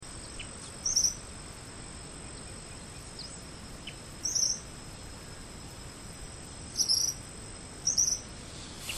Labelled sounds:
Tropical Kingbird (Tyrannus melancholicus)
- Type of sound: song
- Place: Banhado do Maçarico region, Rio Grande, Rio Grande do Sul, Brazil
- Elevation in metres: 2
- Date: 2011-12-13 18:00
- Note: After playback; in tall bushes in grassland-wetland mosaic